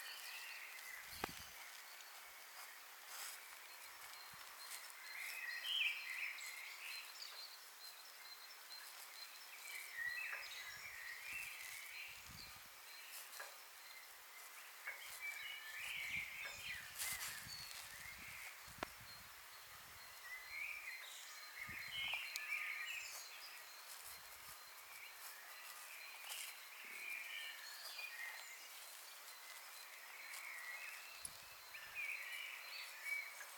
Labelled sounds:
Common Blackbird (Turdus merula)
- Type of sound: song